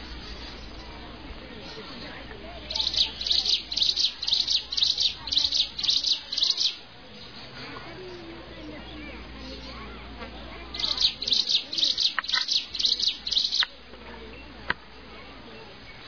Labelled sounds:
Jungle Prinia (Prinia sylvatica)
- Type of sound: song